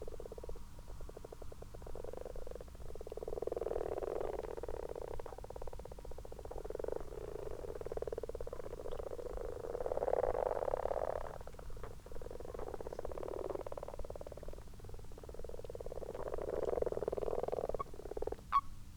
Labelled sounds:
Common Frog (Rana temporaria)
- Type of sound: advertisement call